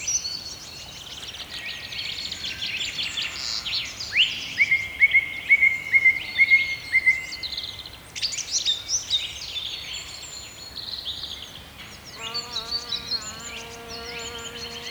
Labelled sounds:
Song Thrush (Turdus philomelos)
- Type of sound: song